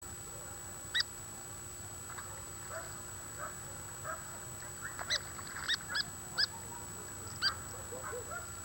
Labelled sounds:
Yellow-billed Tern (Sternula superciliaris)
- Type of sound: flight call
- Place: 07019 Lagoa dos Patos - Pelotas, Rio Grande do Sul, Brazil
- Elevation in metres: 0
- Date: 2008-08-02 10:15